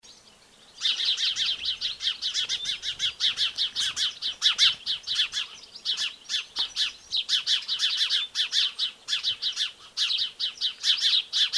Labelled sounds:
House Sparrow (Passer domesticus)
- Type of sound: alarm call, begging call, call, flight call
- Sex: female, male
- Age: juvenile
- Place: cerca del pantano de la minilla, sevilla, andalucía, Spain
- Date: 2016-06-02
- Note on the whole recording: Parte 25 de 31. Una jornada en una colonia de cría de gorrión común ubicada en el puente que cruza un pequeño arroyo en el campo cerca de una explotación de ganado vacuno. Junto a los gorriones se oyen en segundo plano las especies forestales que comparten este hábitat y también el macho residente de ruiseñor común que vive en la orilla del este arroyo. De vez en cuándo algún depredador hace que todas las aves de la zona prorrumpan en llamadas de alarma. Algún mugido esporádico denota la cercanía de las vacas de esta explotación